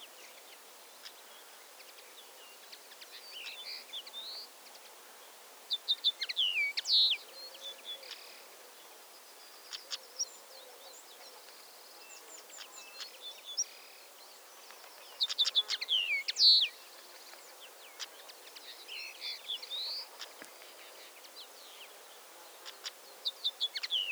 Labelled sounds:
Common Linnet (Linaria cannabina)